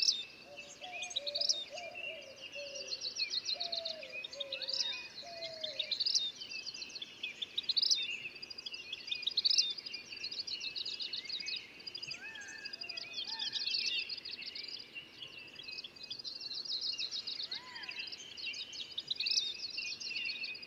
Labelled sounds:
Vermilion Flycatcher (Pyrocephalus obscurus)
- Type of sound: dawn song